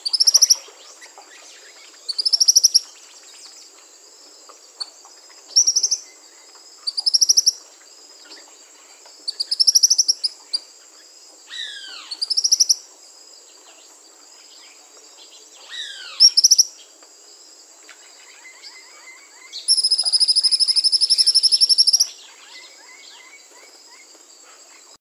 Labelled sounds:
Tropical Kingbird (Tyrannus melancholicus)